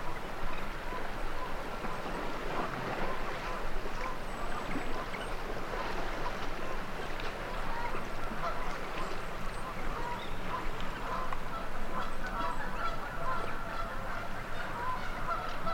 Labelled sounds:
Surfbird (Calidris virgata)
- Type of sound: call